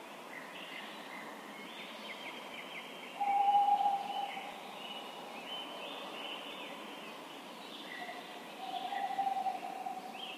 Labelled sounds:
Tawny Owl (Strix aluco)
- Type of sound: song